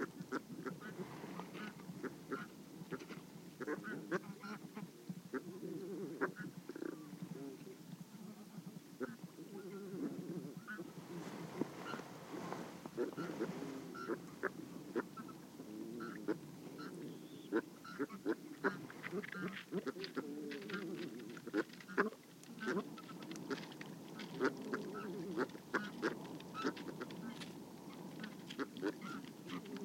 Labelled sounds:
Pink-footed Goose (Anser brachyrhynchus)